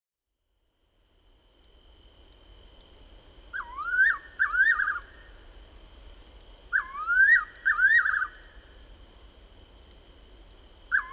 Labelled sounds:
Fiery-necked Nightjar (Caprimulgus pectoralis)
- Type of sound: song
- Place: Makhado Local Municipality (near Louis Trichardt), Vhembe District Municipality, Limpopo, South Africa
- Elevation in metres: 1100
- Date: 2023-09-02 21:30